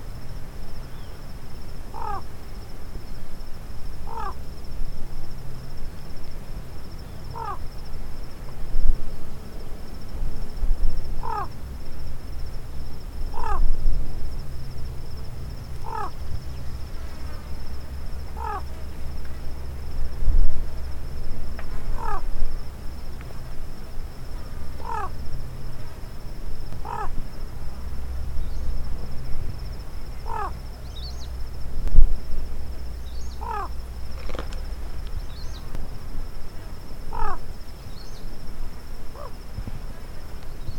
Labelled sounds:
Fan-tailed Raven (Corvus rhipidurus)
- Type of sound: call